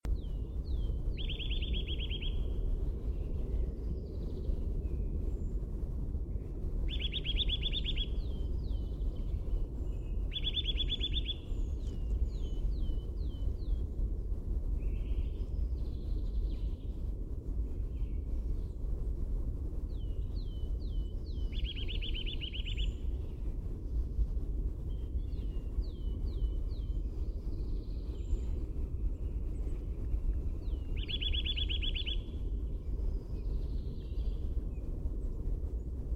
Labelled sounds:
Eurasian Nuthatch (Sitta europaea)
- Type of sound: song
- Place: Tyresta National Park, Sweden
- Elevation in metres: 20
- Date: 2012-03-26
- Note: Singing from spruce tree near freshwater lake